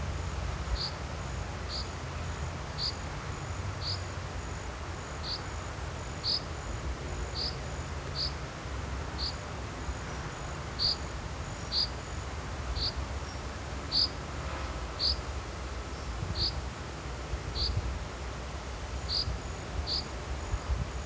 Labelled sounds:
White-winged Swallow (Tachycineta albiventer)
- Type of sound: call
- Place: RVS Mata do Buraquinho, João Pessoa, Paraíba, Brazil
- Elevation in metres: 20
- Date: 2017-07-16 08:53
- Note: In the lake of access to the forest, added to Stelgidopteryx ruficollis